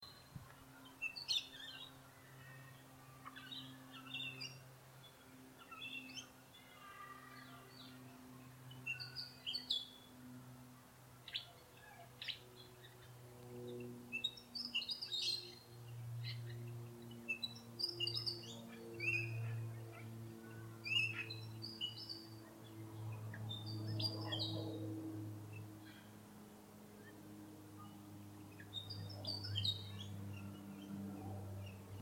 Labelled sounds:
Willie Wagtail (Rhipidura leucophrys)
- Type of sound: plane flying overhead
- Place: Strettle Wetland Reserve (near Thornbury), City of Darebin, Victoria, Australia
- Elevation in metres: 40
- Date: 2022-07-24 09:45
- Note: A bird calling repeatedly in shrubs next to a wetland